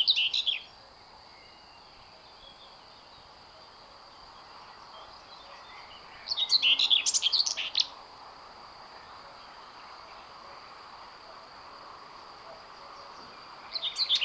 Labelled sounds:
Common Whitethroat (Curruca communis)